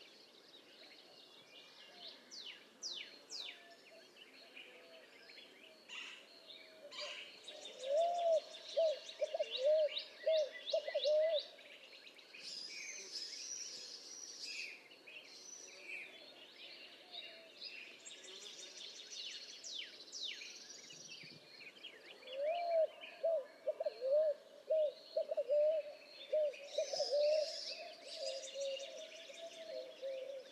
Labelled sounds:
Red-billed Pigeon (Patagioenas flavirostris)